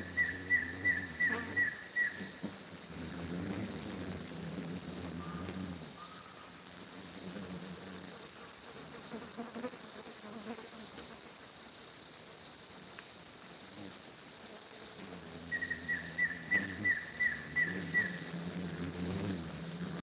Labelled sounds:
Goeldi's Antbird (Percnostola goeldii)
- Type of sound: song